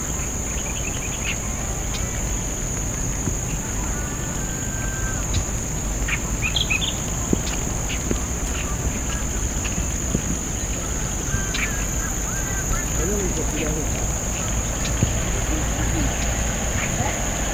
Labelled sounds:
Australian Reed Warbler (Acrocephalus australis)
- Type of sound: song